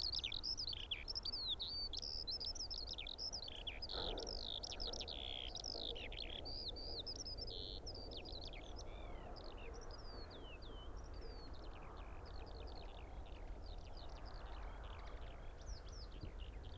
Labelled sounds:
Eurasian Skylark (Alauda arvensis)
- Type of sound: song